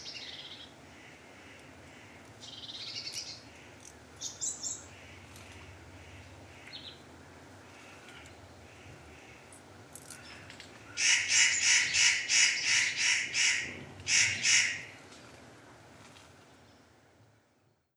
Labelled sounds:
Spotted Nutcracker (Nucifraga caryocatactes)